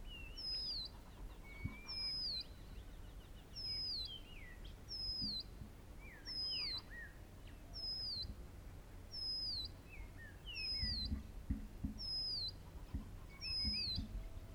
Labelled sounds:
Band-winged Nightjar (Systellura longirostris)
- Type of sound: song